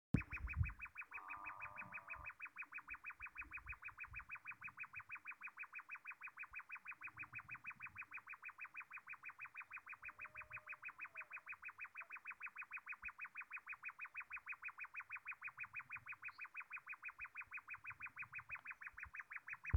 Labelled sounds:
Slender-tailed Nightjar (Caprimulgus clarus)
- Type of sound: song
- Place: kwakilusu, oloitoktok, Kenya
- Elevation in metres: 1400
- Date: 2017-10-25 18:40
- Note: same individual as in XC390812